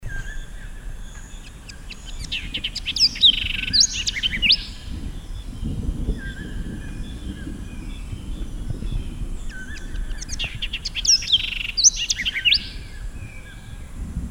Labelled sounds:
House Wren (Troglodytes aedon)
- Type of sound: song
- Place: Amigos de Osa, Piro, Peninsula de Osa, Puntarenas, Costa Rica
- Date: 2009-06-28